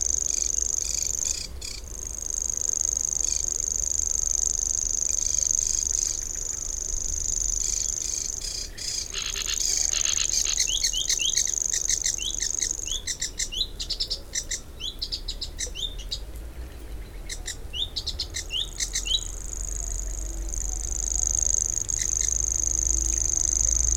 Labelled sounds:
Sedge Warbler (Acrocephalus schoenobaenus)
- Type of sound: song